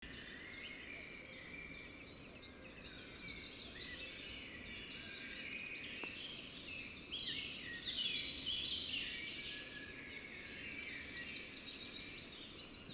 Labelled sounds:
Goldcrest (Regulus regulus)
- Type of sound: call
- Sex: male
- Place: Faucogney-et-la-Mer, Haute-Saône, Franche-Comté, France
- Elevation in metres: 500
- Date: 2013-05-16 06:00